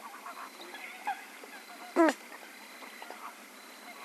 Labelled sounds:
Red-knobbed Coot (Fulica cristata)
- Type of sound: call
- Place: La Puebla del Río, Sevilla, Andalucía, Spain
- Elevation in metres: 20
- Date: 2016-02-04 22:00
- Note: Recorded in a big, shallow lake, with plenty of shore vegetation